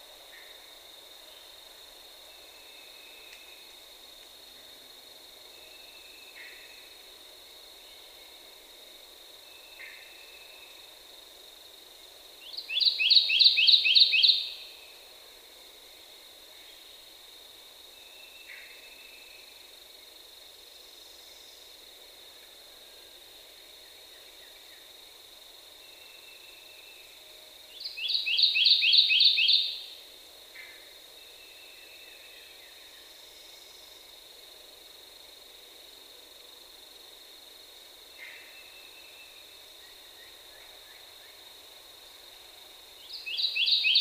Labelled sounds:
Kentucky Warbler (Geothlypis formosa)
- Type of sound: song